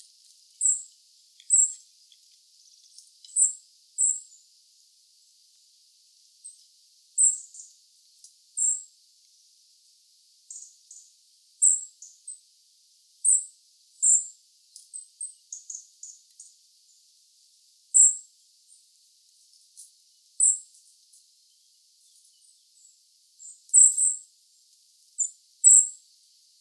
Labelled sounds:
Common Firecrest (Regulus ignicapilla)
- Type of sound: call
- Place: Greccio, Provincia di Rieti, Lazio, Italy
- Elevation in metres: 750
- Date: 2015-07-06 11:00